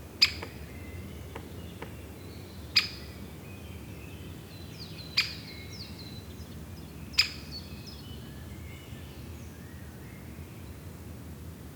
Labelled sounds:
Great Spotted Woodpecker (Dendrocopos major)
- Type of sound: call